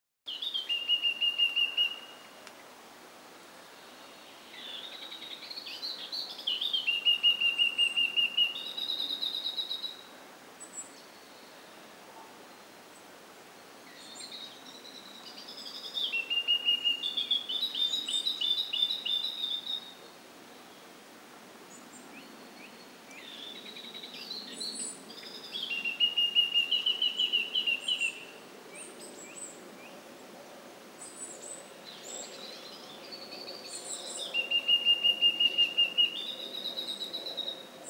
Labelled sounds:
Eurasian Blackcap (Sylvia atricapilla)
- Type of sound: song
- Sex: male
- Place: Darmstadt-Dieburg (near Gross-Umstadt), Darmstadt, Hesse, Germany
- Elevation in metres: 260
- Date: 2013-07-08 08:30
- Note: Abnormal singer, probably unpaired; recorded with a Leica D-Lux 5 (video mode). No filter used